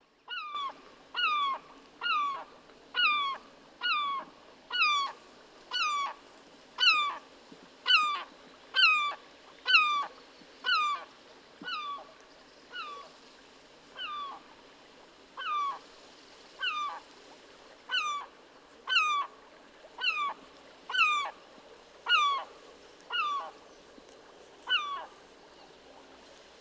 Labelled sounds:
European Herring Gull (Larus argentatus)
- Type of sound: call
- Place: Frossay, Loire-Atlantique, Pays de la Loire, France
- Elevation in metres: 0
- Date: 2017-06-04 09:15